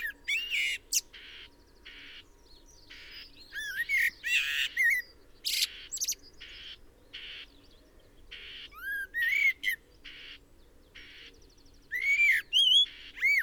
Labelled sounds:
Common Blackbird (Turdus merula)